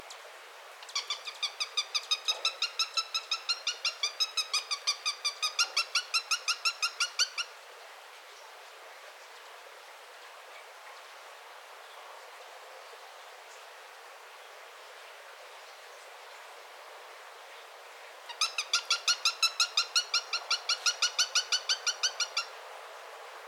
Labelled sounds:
Cooper's Hawk (Accipiter cooperii)
- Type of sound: song
- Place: Glen Haven, Colorado, United States
- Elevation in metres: 3000
- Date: 2005-08-06
- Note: From recently fledged bird; apparently a developing version of the adult song, which is similar but lower-pitched